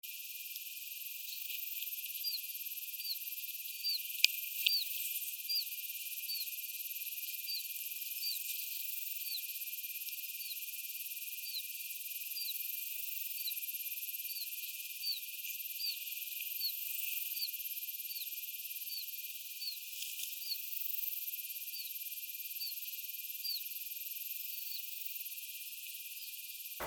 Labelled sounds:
Mountain Chiffchaff (Phylloscopus sindianus)
- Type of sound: call
- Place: Abchasia, Gory, Georgia
- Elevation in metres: 1800
- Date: 2014-08-22 15:00